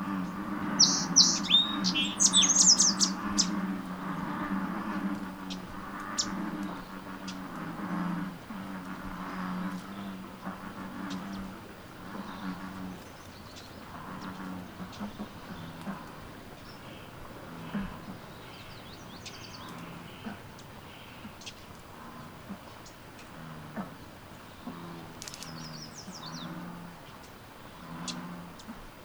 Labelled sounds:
Song Sparrow (Melospiza melodia)
- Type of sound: song